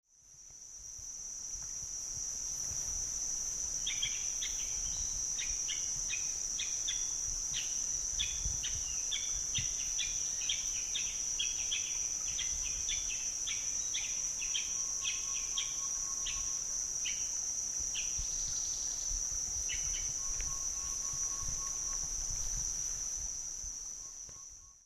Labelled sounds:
Yellow-whiskered Greenbul (Eurillas latirostris)
- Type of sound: call
- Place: Yala River trail, Kakamega Forest, Kenya
- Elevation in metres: 1500
- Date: 2012-02-29 09:30